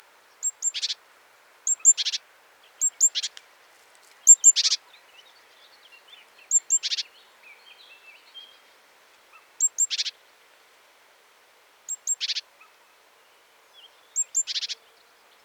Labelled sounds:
Great Tit (Parus major)
- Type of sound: call
- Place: Kreisfreie Stadt Frankfurt am Main (near Frankfurt), Darmstadt, Hessen, Germany
- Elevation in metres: 120
- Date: 2021-04-14 12:15